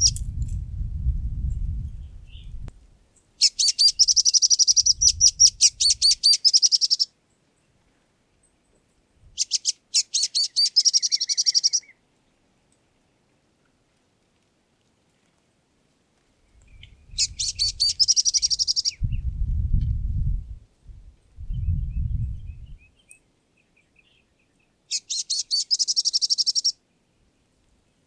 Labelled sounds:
Cuban Gnatcatcher (Polioptila lembeyei)
- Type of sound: song